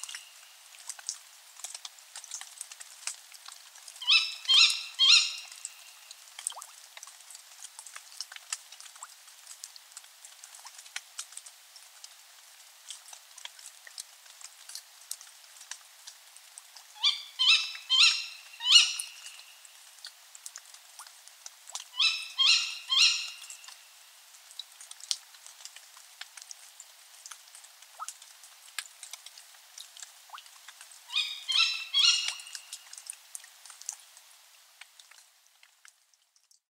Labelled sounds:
Tawny Owl (Strix aluco)
- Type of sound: call